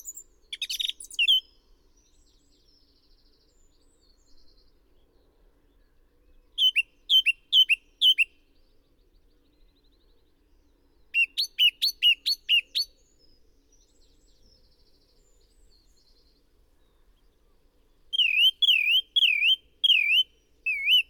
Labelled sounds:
Song Thrush (Turdus philomelos)
- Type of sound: song